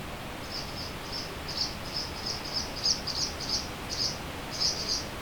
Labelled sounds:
Barn Swallow (Hirundo rustica)
- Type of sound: call
- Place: Wyns, Tytsjerksteradiel, Friesland, Netherlands
- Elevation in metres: 0
- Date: 2019-07-20 06:45
- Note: is this barn swallow? thanks, Frank